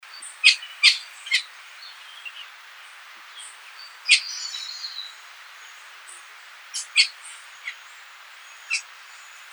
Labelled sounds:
Long-billed Bernieria (Bernieria madagascariensis)
- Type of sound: call
- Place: Masoala National Park, Madagascar
- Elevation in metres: 20
- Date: 2012-10-30